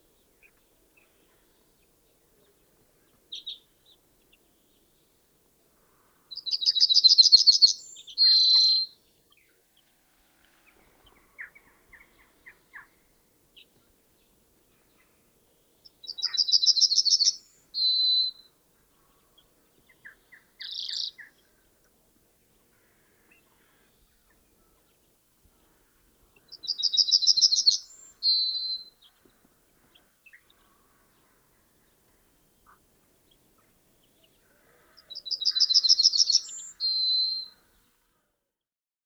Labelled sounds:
Yellowhammer (Emberiza citrinella)
- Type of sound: song